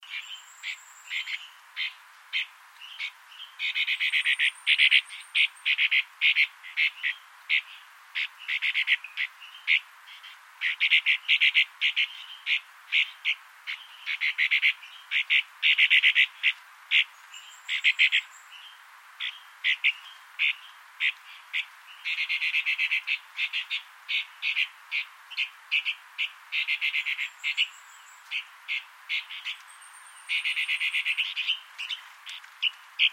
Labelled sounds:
Russet-crowned Warbler (Myiothlypis coronata)
- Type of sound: call
- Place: Zamora-Chinchipe: Tapichalaca reserve, Ecuador
- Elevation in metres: 2500
- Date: 2015-07-17 10:00